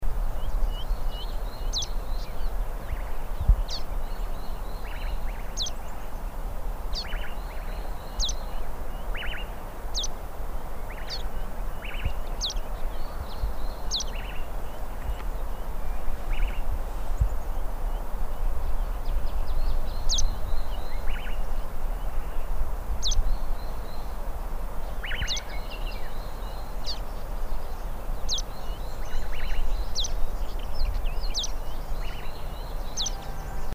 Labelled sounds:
Common Waxbill (Estrilda astrild)
- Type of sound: call
- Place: Ngo-Ketunjia, Northwest, Cameroon
- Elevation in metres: 2400
- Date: 2012-11-16 07:30
- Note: 1 bird